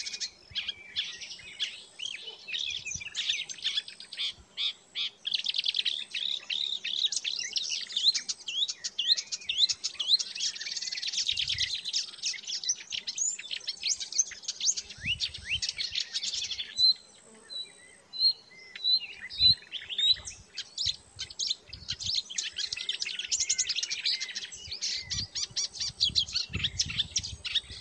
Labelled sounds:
Marsh Warbler (Acrocephalus palustris)